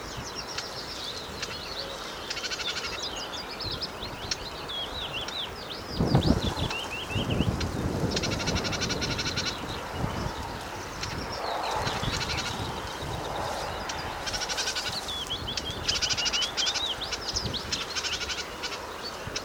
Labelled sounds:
Lesser Whitethroat (Curruca curruca)
- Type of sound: call